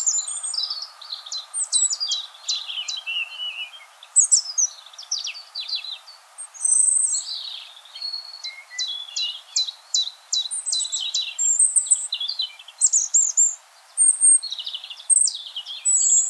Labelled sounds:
European Robin (Erithacus rubecula)